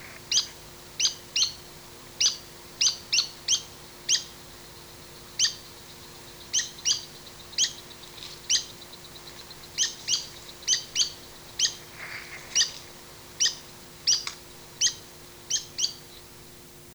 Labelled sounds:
Creamy-crested Spinetail (Cranioleuca albicapilla)
- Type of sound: alarm call